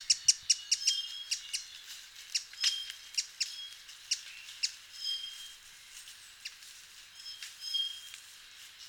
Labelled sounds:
Azure-crowned Hummingbird (Saucerottia cyanocephala)
- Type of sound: call
- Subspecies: cyanocephala
- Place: Аројо Секо, Xico, Veracruz, Mexico
- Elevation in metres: 1400
- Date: 2021-01-18 08:00